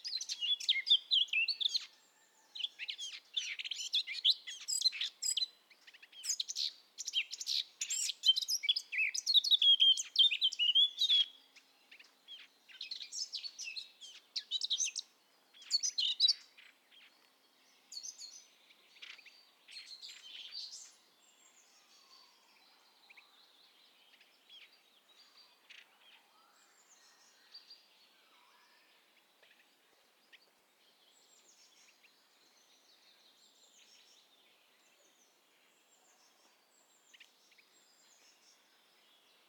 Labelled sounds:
Eurasian Blackcap (Sylvia atricapilla)